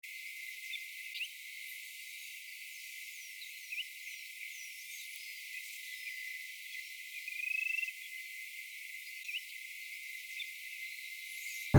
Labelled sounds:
Spotted Redshank (Tringa erythropus)
- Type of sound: call
- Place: Alatyr, Russian Federation
- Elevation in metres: 80
- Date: 2014-06-19 22:00